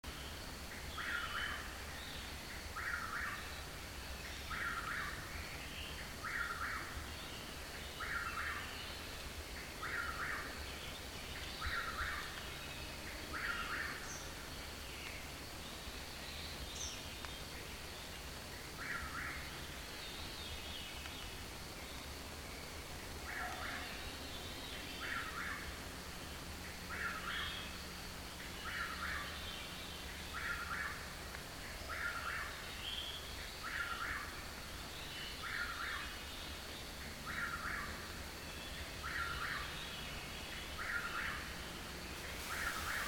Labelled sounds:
Chuck-will's-widow (Antrostomus carolinensis)
- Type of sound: call, song
- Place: Tillinghast Pond Management Area (near West Greenwich), Kent County, Rhode Island, United States
- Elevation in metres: 130
- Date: 2022-06-01 08:30
- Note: Calling and singing in same area with A. vociferus in close proximity